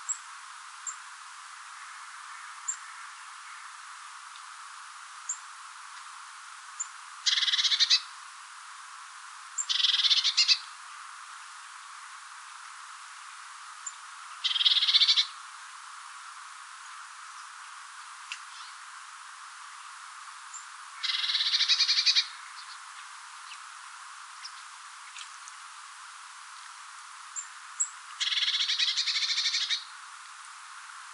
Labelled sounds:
Eurasian Blue Tit (Cyanistes caeruleus)
- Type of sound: angry alarm